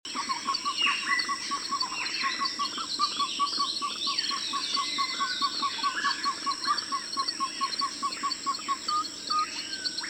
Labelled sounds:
Pale-vented Bush-hen (Amaurornis moluccana)
- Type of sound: call
- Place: Kingfisher Park Julatten, Atherton Tableland Qld, Australia
- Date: 2011-12-24 05:23